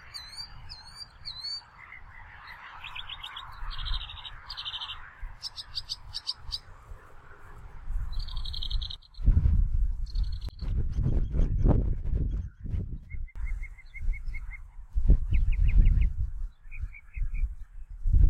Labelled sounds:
Northern Mockingbird (Mimus polyglottos)
- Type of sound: song